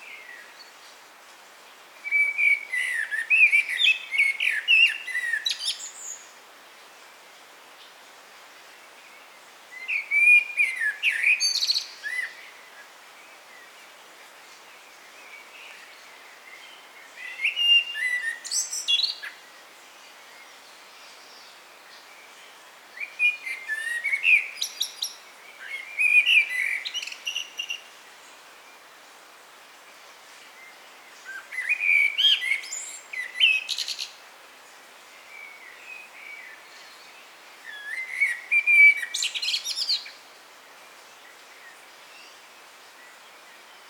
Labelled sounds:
Common Blackbird (Turdus merula)
- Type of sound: song